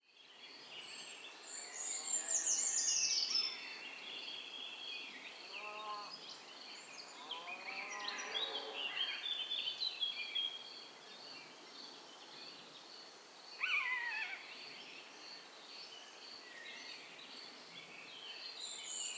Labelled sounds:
Eurasian Treecreeper (Certhia familiaris)
- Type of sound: song
- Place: Parlan, Cantal, Auvergne-Rhône-Alpes, France
- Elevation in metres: 650
- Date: 2019-06-09 09:30